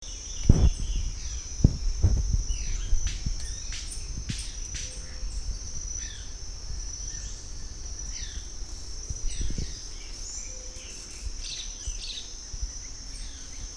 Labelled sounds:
White-bearded Manakin (Manacus manacus)
- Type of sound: call
- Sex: male
- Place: Reserva Biologica Colonso-Chalupas, Ecuador
- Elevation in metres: 700
- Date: 2016-06-07 07:00